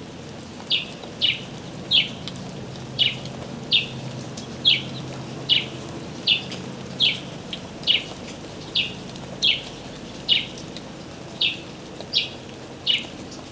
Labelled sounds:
Southern Grey-headed Sparrow (Passer diffusus)
- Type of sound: call